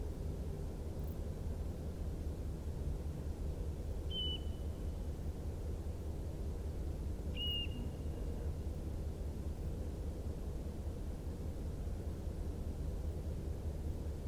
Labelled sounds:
European Golden Plover (Pluvialis apricaria)
- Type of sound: nocturnal flight call
- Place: Ferrol (cerca de Narón), A Coruña, Galicia, Spain
- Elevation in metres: 10
- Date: 2021-09-17 01:30